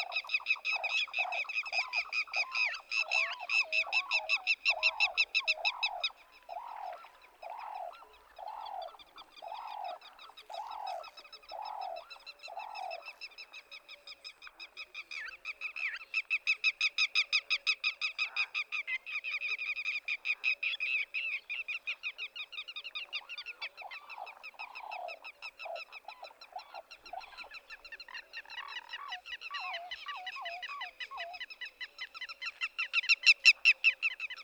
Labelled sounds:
Red-wattled Lapwing (Vanellus indicus)
- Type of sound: call